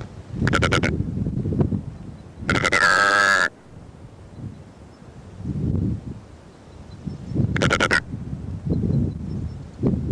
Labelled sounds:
Secretarybird (Sagittarius serpentarius)